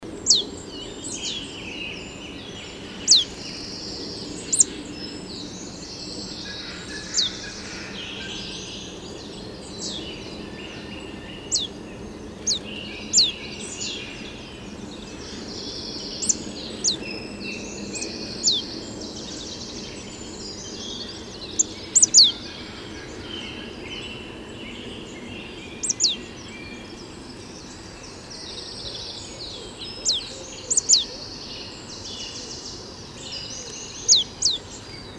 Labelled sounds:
Marsh Tit (Poecile palustris)
- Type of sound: call
- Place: Lonnekerberg-West, Enschede, Overijssel, Netherlands
- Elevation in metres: 50
- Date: 2019-03-23 07:32
- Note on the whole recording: Two birds prospecting for nest cavity in a dead pine tree